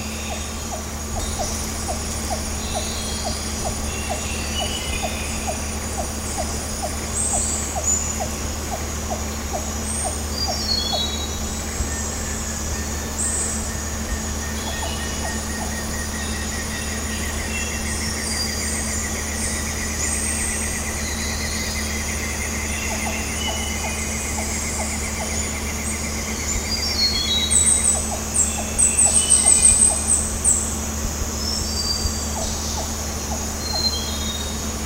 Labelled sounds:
Bornean Blue Flycatcher (Cyornis superbus)
- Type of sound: song